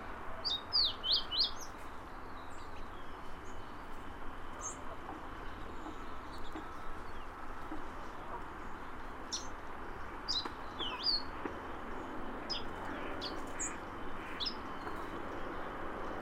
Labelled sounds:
Sooty Fox Sparrow (Passerella unalaschcensis)